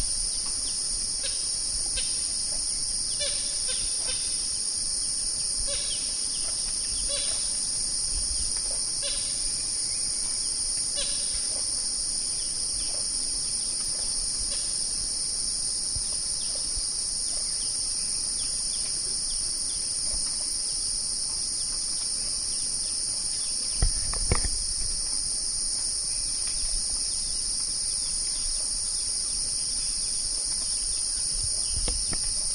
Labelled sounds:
Samar Hornbill (Penelopides samarensis)
- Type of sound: call